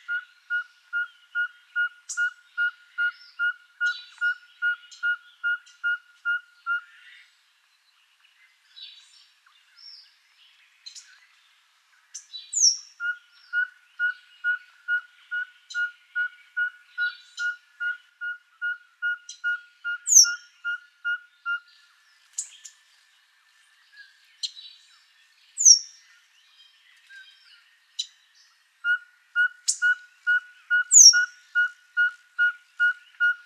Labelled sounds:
Colima Pygmy Owl (Glaucidium palmarum)
- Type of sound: song